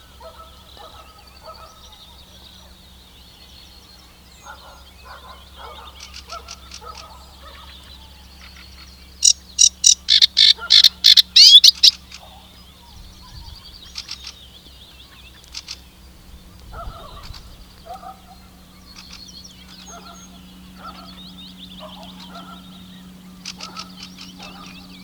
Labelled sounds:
Sedge Warbler (Acrocephalus schoenobaenus)